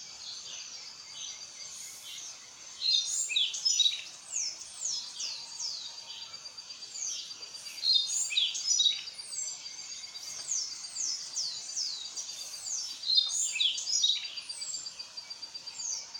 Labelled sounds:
Orange-billed Nightingale-Thrush (Catharus aurantiirostris)
- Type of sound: song